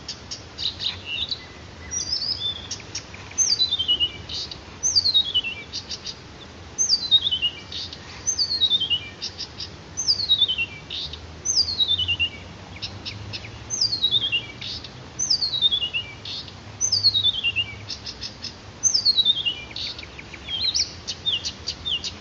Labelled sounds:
Blyth's Reed Warbler (Acrocephalus dumetorum)
- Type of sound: song